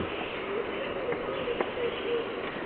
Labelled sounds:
Eastern Bronze-naped Pigeon (Columba delegorguei)
- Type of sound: song
- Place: Vikongwa camp and general area, Ndundulu, Udzungwa Mts, Tanzania
- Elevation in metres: 1385
- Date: 2018-11-02 08:08
- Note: Volume increase and very aggressive low pass filter applied using Audacity